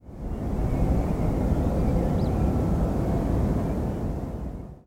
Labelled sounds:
Black Redstart (Phoenicurus ochruros)
- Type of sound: subsong
- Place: Tarnos, Landes, Nouvelle-Aquitaine, France
- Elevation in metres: 40
- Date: 2020-03-20 06:00
- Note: The same as XC542213. Here the final note of his song's stanza is more sustained. So isn't a call. Filters used : high pass filter : 1000 kHz - 12 dB, amplify : 10dB, fade in, fade out